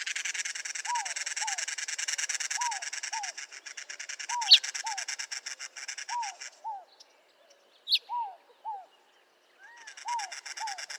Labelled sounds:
Inca Dove (Columbina inca)